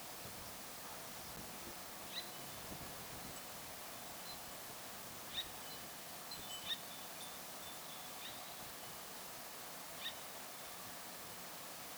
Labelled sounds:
Little Tern (Sternula albifrons)
- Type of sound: call, flight call, nocturnal flight call
- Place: Rochefort, Charente-Maritime, Nouvelle-Aquitaine, France
- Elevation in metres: 10
- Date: 2023-05-25 05:12